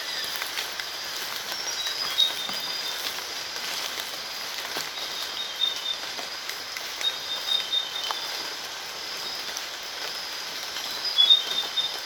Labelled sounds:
Fulvous-chested Jungle Flycatcher (Cyornis olivaceus)
- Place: Krung Ching, Khao Luang National Park, Thailand
- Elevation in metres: 260
- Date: 2023-01-31 08:00